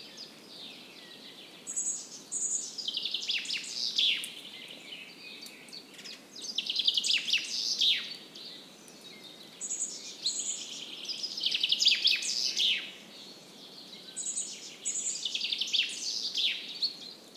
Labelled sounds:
Common Chaffinch (Fringilla coelebs)
- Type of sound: song